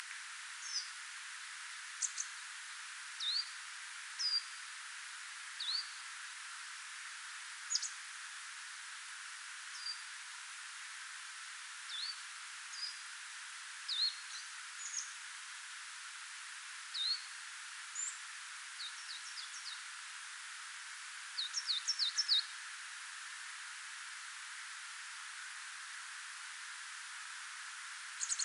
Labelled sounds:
Coal Tit (Periparus ater)
- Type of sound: call
- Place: Augsburg, Haunstetten-Ost, Siebentischwald, Germany
- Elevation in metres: 500
- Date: 2015-12-29 13:00
- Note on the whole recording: "contact call" - in mixed forest -- sound was trapped